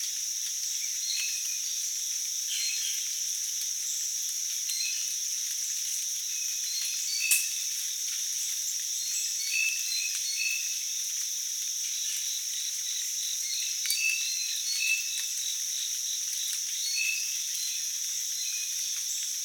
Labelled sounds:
Blue Jay (Cyanocitta cristata)
- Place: Hendrix Habitat - Fairview, Williamson County, Tennessee, United States
- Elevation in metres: 260
- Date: 2020-09-13 07:00